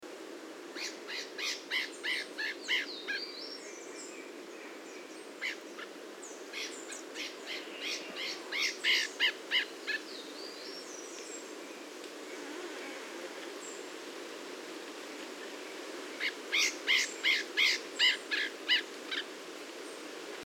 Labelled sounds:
Grey-hooded Flycatcher (Mionectes rufiventris)
- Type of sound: call?
- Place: Road just before entrance Itatiaia NP, Brazil
- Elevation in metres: 700
- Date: 2010-08-31 07:36
- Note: Bird seen, I think